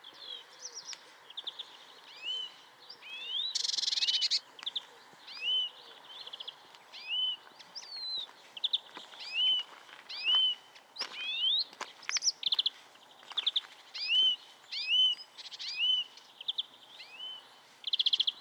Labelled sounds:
European Greenfinch (Chloris chloris)